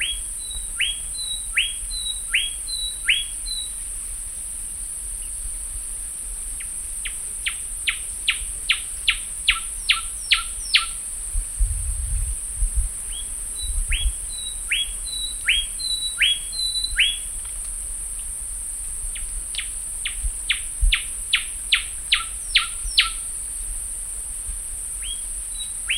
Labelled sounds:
Rusty-breasted Whistler (Pachycephala fulvotincta)
- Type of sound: song